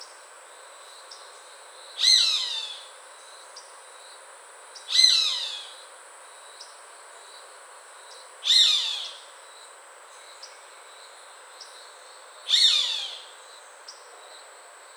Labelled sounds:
Roadside Hawk (Rupornis magnirostris)
- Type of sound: song
- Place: Tranquilo Bay, Bocas del Toro, Panama
- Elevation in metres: 10
- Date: 2022-11-26 15:45